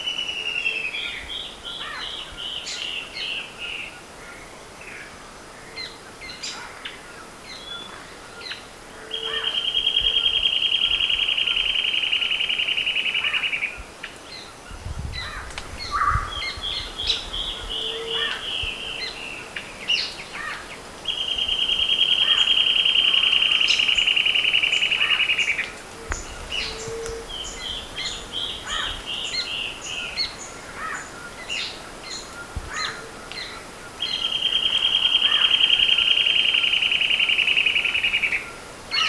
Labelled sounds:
White-browed Antbird (Myrmoborus leucophrys)
- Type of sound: song